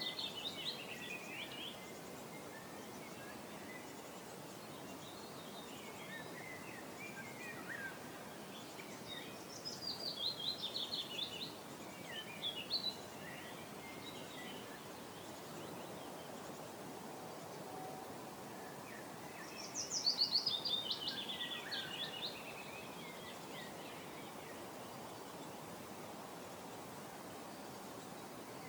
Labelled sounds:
Willow Warbler (Phylloscopus trochilus)
- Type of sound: song